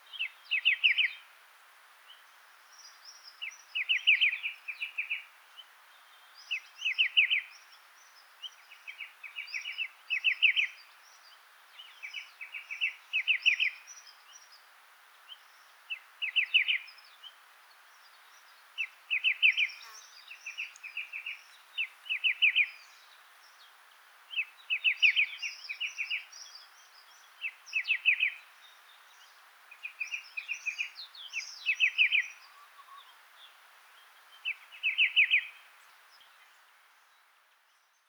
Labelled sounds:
Blyth's Shrike-babbler (Pteruthius aeralatus)
- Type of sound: song